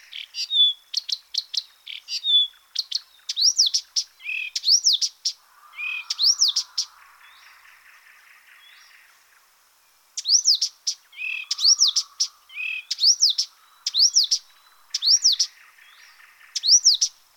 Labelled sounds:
Blyth's Reed Warbler (Acrocephalus dumetorum)